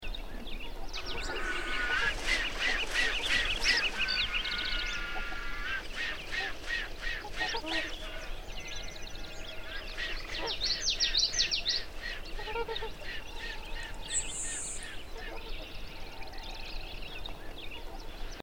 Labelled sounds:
American White Pelican (Pelecanus erythrorhynchos)
- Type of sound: wing noise
- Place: Browns Lake, Beltrami Island State Forest, Lake of the Woods Co., Minnesota, United States
- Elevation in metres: 390
- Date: 2012-06-07 06:50
- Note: wing noise from an adult bird flying overhead; the long whistles are during glides and the shorter sounds during flaps